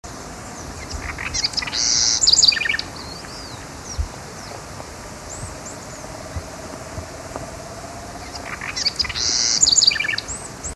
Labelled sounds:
House Wren (Troglodytes aedon)
- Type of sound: song
- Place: Cochabamba: Saila Pata, Ayopaya range, Bolivia
- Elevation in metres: 3100
- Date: 1997-10-12 6:20
- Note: Ref: NK CLXIIB 112-117